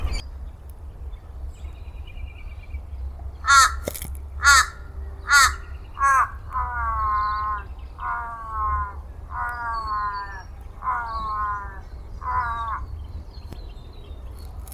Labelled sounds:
Torresian Crow (Corvus orru)
- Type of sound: call
- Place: Minnippi Wetlands, Brisbane, Australia
- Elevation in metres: 50
- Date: 2009-08-03
- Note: normal call followed by 'growling call'